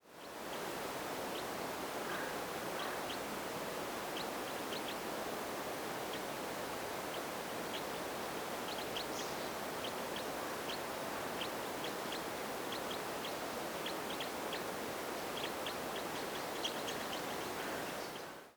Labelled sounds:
Red Crossbill (Loxia curvirostra)
- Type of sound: flight call
- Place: Sääre, Torgu vald, Saaremaa, Estonia
- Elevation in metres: 10
- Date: 2023-10-23 09:30